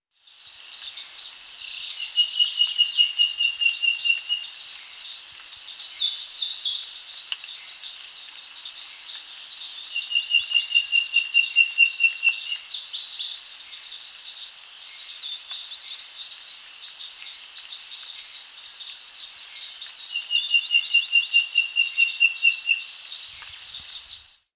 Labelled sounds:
Rufous-breasted Antpitta (Grallaricula leymebambae)
- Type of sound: song
- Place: Abra Patricia road, San Martín, Peru
- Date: 2007-12-29 06:30
- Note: ID certainty 100%. (Archiv. tape 523 side A track 66 seq. A)